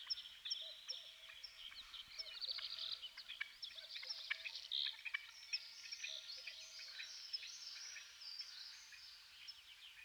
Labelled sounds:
Rock Partridge (Alectoris graeca)
- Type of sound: song